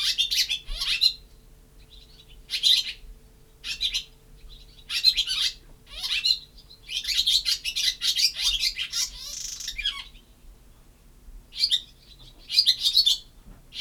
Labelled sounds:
Barn Swallow (Hirundo rustica)
- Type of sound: call